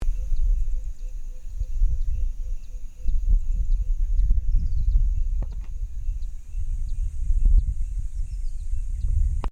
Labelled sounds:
Forest Swallow (Petrochelidon fuliginosa)
- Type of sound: call
- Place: American University of Central Africa (AUCA), Equatorial Guinea
- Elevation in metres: 650
- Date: 2016-01-06 17:30
- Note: Bird calling as it was flying around me. Part of a surprisingly large group of Petrochelidon fuliginosa along a power cut, and the same group from which XC302992 was pulled. eBird checklist